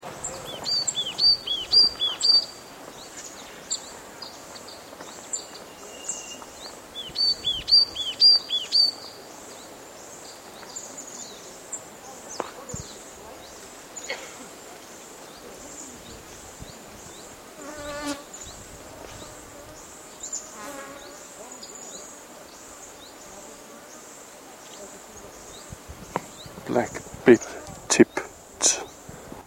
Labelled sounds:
Buff-barred Warbler (Phylloscopus pulcher)
- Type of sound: song
- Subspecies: pulcher
- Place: Mount Victoria, Myanmar
- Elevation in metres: 2800
- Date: 2013-11-17 09:00